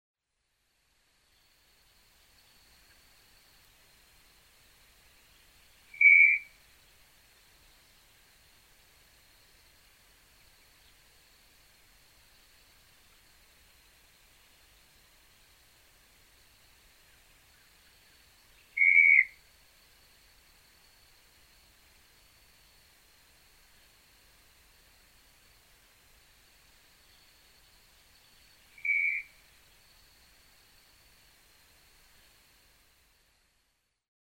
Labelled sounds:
Highland Elaenia (Elaenia obscura)
- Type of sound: Call
- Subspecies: obscura
- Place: Acambuco, Serrania de Acambuco, Tartagal, Salta, Argentina
- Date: 2005-03-24